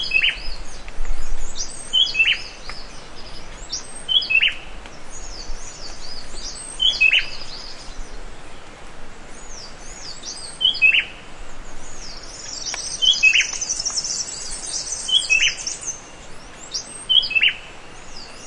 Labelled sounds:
Grey-breasted Wood Wren (Henicorhina leucophrys)
- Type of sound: song